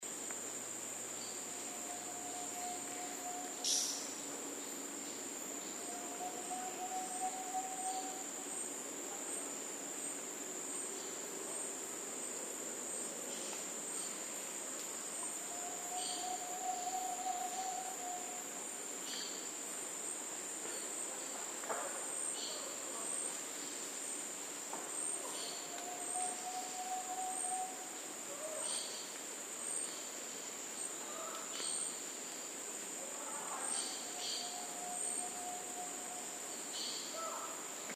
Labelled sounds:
Thrush-like Antpitta (Myrmothera campanisona)
- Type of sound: song
- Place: Zuid-Para, Para, Suriname
- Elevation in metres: 20
- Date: 2017-11-08 10:32